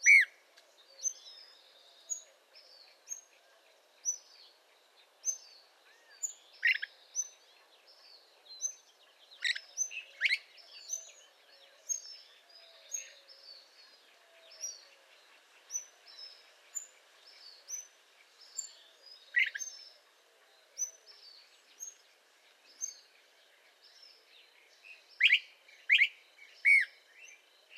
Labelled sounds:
Brown-crested Flycatcher (Myiarchus tyrannulus)